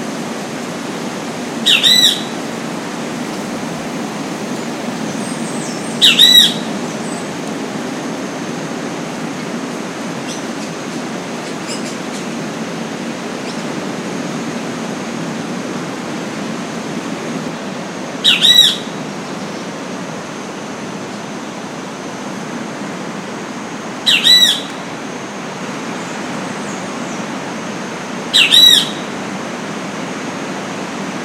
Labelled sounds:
Great Kiskadee (Pitangus sulphuratus)
- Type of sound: call